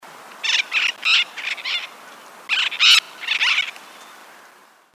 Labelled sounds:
Blue-crowned Parakeet (Thectocercus acuticaudatus)
- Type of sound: flight call
- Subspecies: haemorrhous
- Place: Fazenda Toureiro, Jeremoabo, Bahia, Brazil
- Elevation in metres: 320
- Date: 2001-11-18 07:49
- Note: Same birds as in XC84874